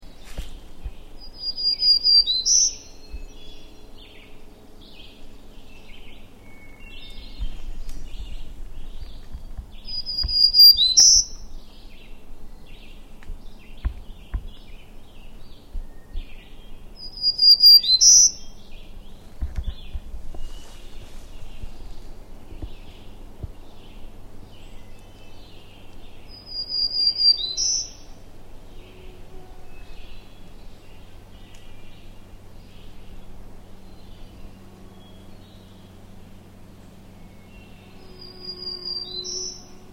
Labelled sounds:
Black-throated Green Warbler (Setophaga virens)
- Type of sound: song
- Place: Fish Creek Ponds, Santa Clara (near Saranac Lake), Franklin County, New York, United States
- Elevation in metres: 480
- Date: 2014-06-30 11:00
- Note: Five meters up in mixed deciduous/coniferous forest. Responded to playback